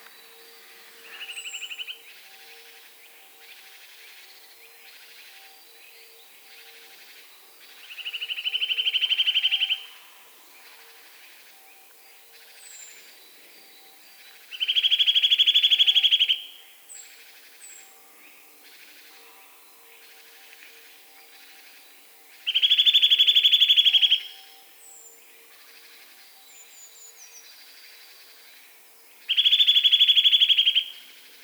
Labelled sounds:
Eurasian Nuthatch (Sitta europaea)
- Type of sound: song
- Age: adult
- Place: NSG Seeholz (near Dießen am Ammersee), Landsberg/L., Oberbayern, Bayern, Germany
- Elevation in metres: 550
- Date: 2023-02-21 08:59
- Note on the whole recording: this relatively warm and sunny Sunday morning the Woodpeckers, Nuthatches and Treecreepers are very active!